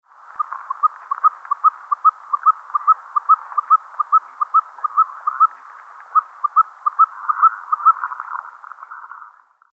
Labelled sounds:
White-bellied Seedsnipe (Attagis malouinus)
- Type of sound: song
- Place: Magallanes, Tierra del Fuego, XII Region, Chile
- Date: 2005-11-14